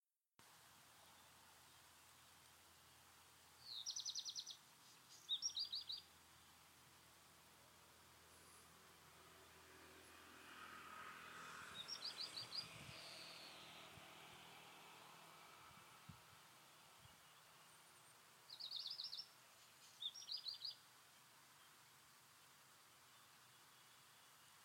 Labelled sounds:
Common Redstart (Phoenicurus phoenicurus)
- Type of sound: aberrant, song
- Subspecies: phoenicurus
- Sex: male
- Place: Beton Christen AG (near Pratteln), Arlesheim, Basel-Landschaft, Switzerland
- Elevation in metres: 280
- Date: 2020-04-26 10:30
- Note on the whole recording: Recorder: Dominic Bürgi; Mixed Singer (phenotypical Common Redstart imitating Black Redstart); highpass filtered; same bird as XC552252, XC552254, XC555181